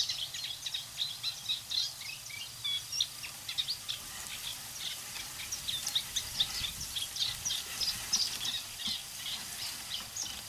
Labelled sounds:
African Reed Warbler (Acrocephalus baeticatus)
- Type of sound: song